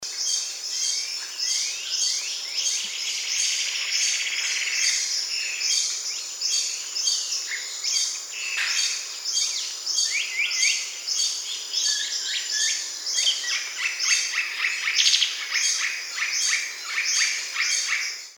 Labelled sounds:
Cinereous Antshrike (Thamnomanes caesius)
- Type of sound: call, song
- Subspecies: glaucus
- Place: São Gabriel da Cachoeira, Amazonas, Brazil
- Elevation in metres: 70
- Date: 2004-08-05 08:51